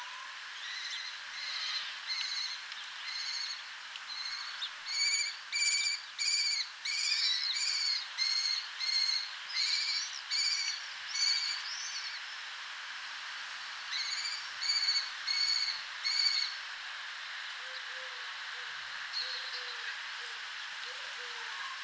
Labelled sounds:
Lesser Kestrel (Falco naumanni)
- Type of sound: call
- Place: Saint-Pons-de-Mauchiens, Hérault, Occitanie, France
- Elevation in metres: 120
- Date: 2019-05-11 19:00
- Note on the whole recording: Tascam DR05 and Wildtronics parabole. Strong windy